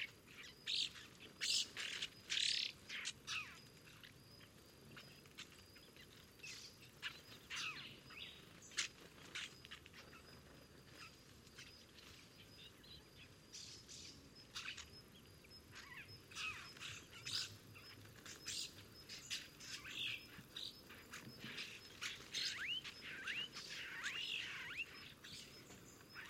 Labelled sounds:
Palmchat (Dulus dominicus)
- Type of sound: call